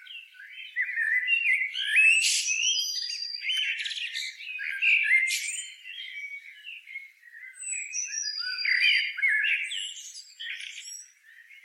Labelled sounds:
Common Blackbird (Turdus merula)
- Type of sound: song